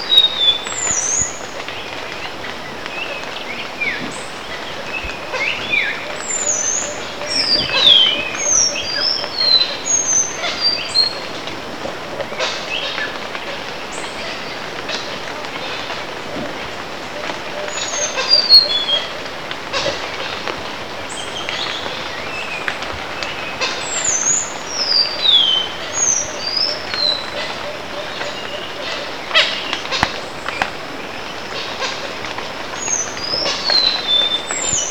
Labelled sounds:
White-throated Jungle Flycatcher (Vauriella albigularis)
- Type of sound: call